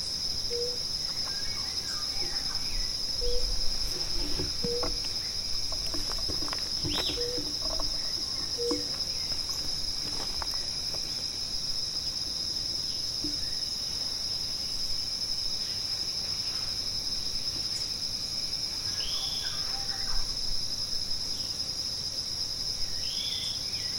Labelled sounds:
Black-bellied Wren (Pheugopedius fasciatoventris)
- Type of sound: song